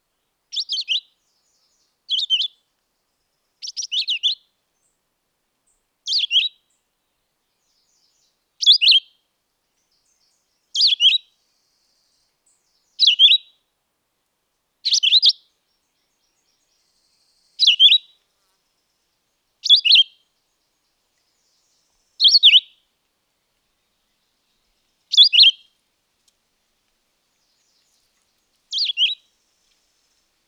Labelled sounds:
Philadelphia Vireo (Vireo philadelphicus)
- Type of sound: song